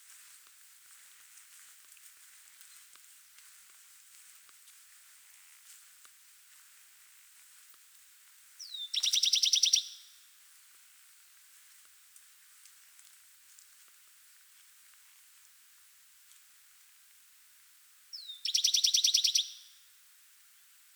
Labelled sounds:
Cinnamon Bracken Warbler (Bradypterus cinnamomeus)
- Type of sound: song